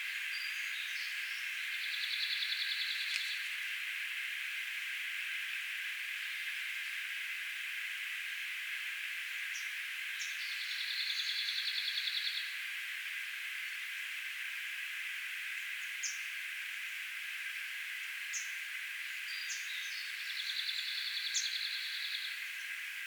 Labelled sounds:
Arctic Warbler (Phylloscopus borealis)
- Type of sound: song